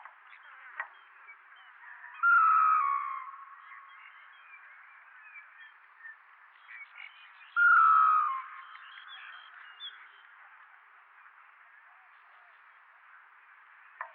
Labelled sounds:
White-shouldered Ibis (Pseudibis davisoni)
- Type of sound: call
- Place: Tmat Boey, Preah Vihear Province, Cambodia
- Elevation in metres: 70
- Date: 2015-03-05 17:30
- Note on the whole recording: calls from a flock of birds that were gathering before going to roost